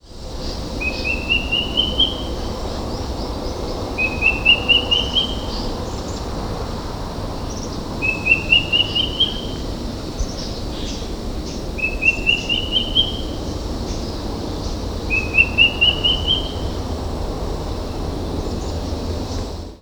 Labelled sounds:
Square-tailed Drongo-Cuckoo (Surniculus lugubris)
- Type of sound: song
- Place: Ban Nai Chong 'pylon line forest', Thailand
- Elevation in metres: 80
- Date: 1990-05-06